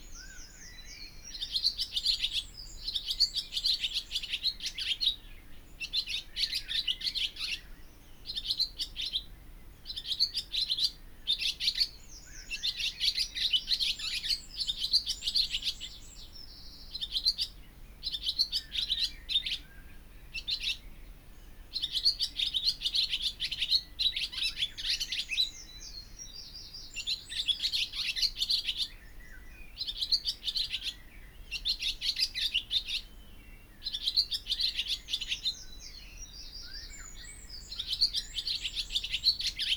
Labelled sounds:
Barn Swallow (Hirundo rustica)
- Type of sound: song